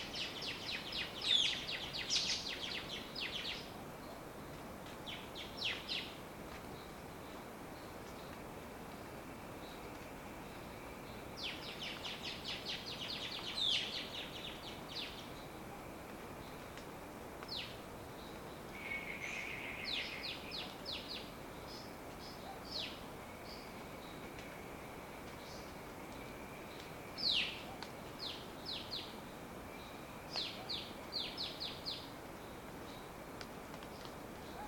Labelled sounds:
White-capped Tanager (Sericossypha albocristata)